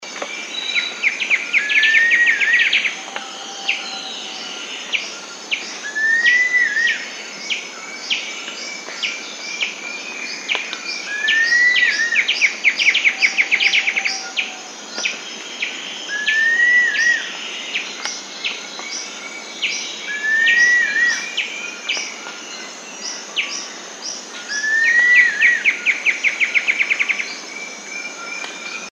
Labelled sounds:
Dugand's Antwren (Herpsilochmus dugandi)
- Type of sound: call, song
- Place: Shiripuno Amazon Lodge, Huaorani reserve, border of Orellana and Pastaza, Ecuador
- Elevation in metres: 220
- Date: 2007-05-08 06:48
- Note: Song from male, repetitive ticking calls from female. Response to playback. Score for song